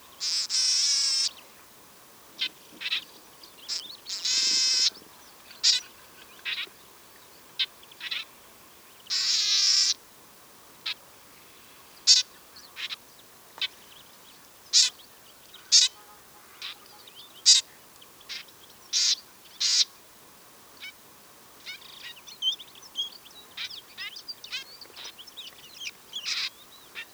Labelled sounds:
Trumpeter Finch (Bucanetes githagineus)
- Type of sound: song
- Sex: male
- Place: Rambla Morales, Cabo de Gata, Almería, Andalucía, Spain
- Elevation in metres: 0
- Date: 2023-12-23 11:30